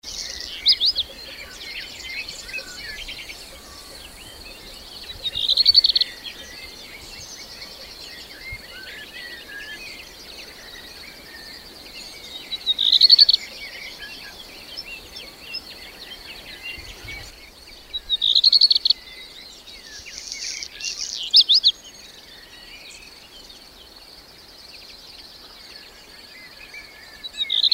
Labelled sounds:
Black Redstart (Phoenicurus ochruros)
- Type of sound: song
- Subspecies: gibraltariensis
- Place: Domaine du Rey, Lignairolles, France
- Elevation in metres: 400
- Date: 2011-05-13
- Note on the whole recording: Male singing from a chimney